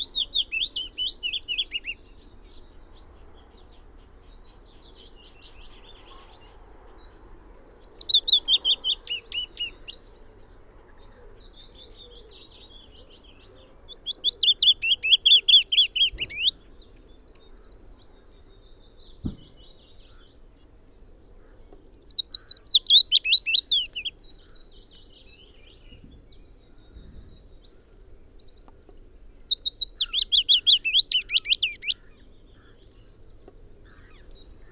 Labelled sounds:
Willow Warbler (Phylloscopus trochilus)
- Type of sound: song
- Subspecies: trochilus
- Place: Ryedale District (near West Lutton), North Yorkshire, England, United Kingdom
- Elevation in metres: 100
- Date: 2018-04-22 05:47